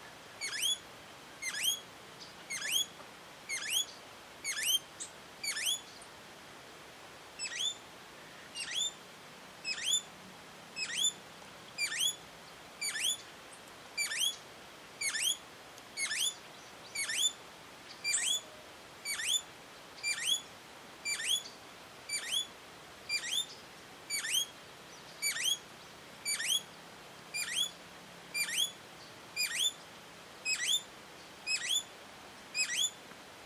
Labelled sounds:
Green-backed Becard (Pachyramphus viridis)
- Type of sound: call